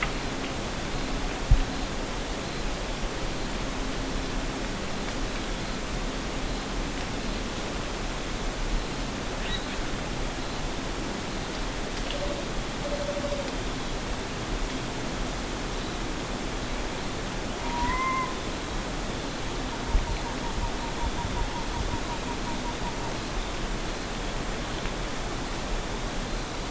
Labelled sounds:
Northern Saw-whet Owl (Aegolius acadicus)
- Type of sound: call